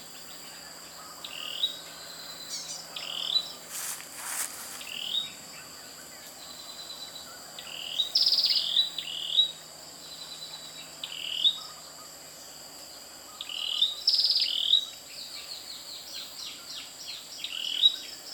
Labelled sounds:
Dark-necked Tailorbird (Orthotomus atrogularis)